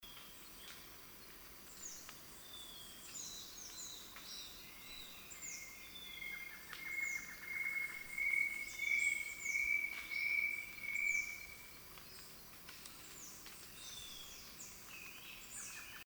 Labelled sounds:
Little Tinamou (Crypturellus soui)
- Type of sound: song
- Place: União Biological Reserve, Casimiro de Abreu / Rio das Ostras, Rio de Janeiro, Brazil
- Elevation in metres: 50
- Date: 2014-07-04 06:15